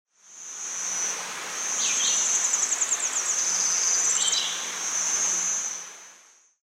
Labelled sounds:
Tropical Parula (Setophaga pitiayumi)
- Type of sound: song
- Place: Reserva Natural Cauquitá, Colombia
- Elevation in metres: 1100
- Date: 2023-05-13 13:30